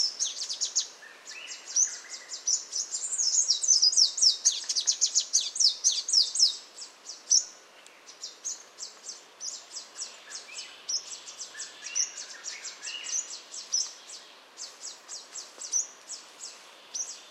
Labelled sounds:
Forest Double-collared Sunbird (Cinnyris fuelleborni)